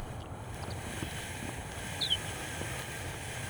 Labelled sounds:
Lapland Longspur (Calcarius lapponicus)
- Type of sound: flight call
- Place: Griffith Park (near Los Angeles), Los Angeles County, California, United States
- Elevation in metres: 300
- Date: 2022-11-13 08:00